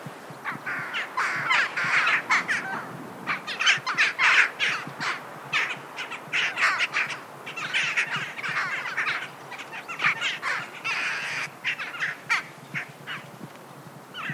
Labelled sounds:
Daurian Jackdaw (Coloeus dauuricus)
- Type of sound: flight call
- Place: Mungunmorit, Tov, Mongolia
- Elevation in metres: 1400
- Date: 2016-06-04 21:00